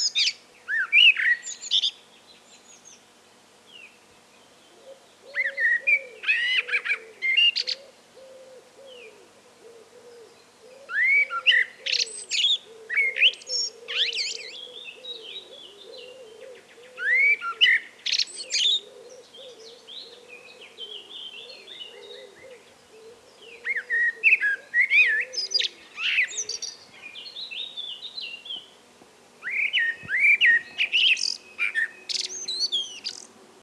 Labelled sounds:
Common Blackbird (Turdus merula)
- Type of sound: song